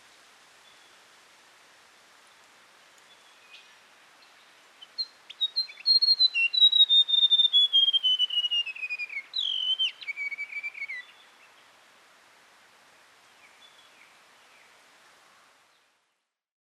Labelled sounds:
White-throated Gerygone (Gerygone olivacea)
- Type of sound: song